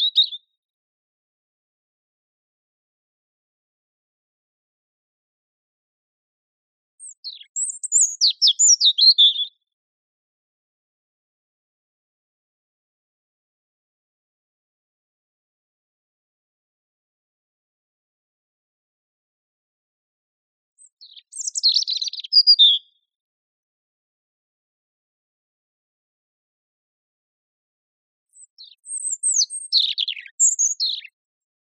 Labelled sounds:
European Robin (Erithacus rubecula)
- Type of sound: song